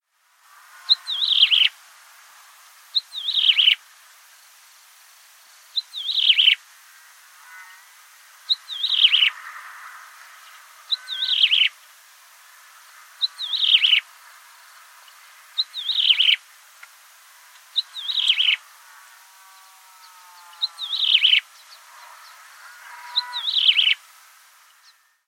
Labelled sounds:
Levaillant's Cisticola (Cisticola tinniens)
- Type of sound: song
- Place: Shaw Park, Bathurst District, Eastern Cape, South Africa
- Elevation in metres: 70
- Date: 2018-03-07 08:30